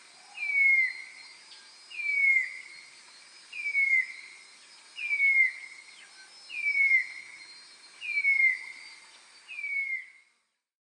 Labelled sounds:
Slaty-capped Shrike-Vireo (Vireolanius leucotis)
- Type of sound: song